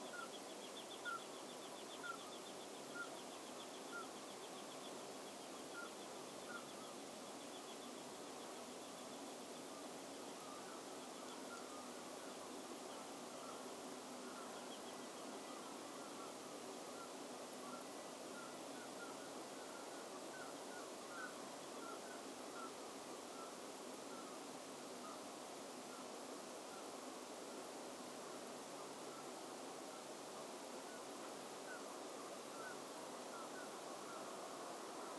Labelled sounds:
Common Scoter (Melanitta nigra)